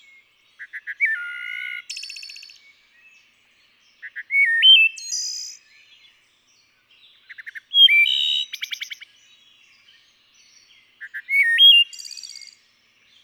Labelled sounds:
Wood Thrush (Hylocichla mustelina)
- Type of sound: dawn song